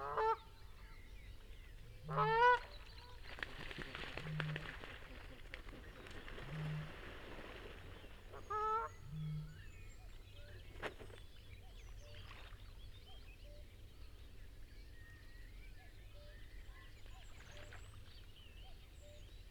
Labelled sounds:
Canada Goose (Branta canadensis)